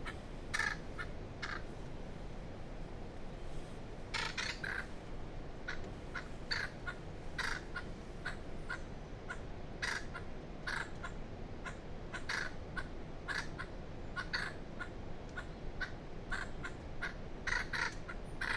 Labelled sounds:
Blue-banded Toucanet (Aulacorhynchus coeruleicinctis)
- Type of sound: call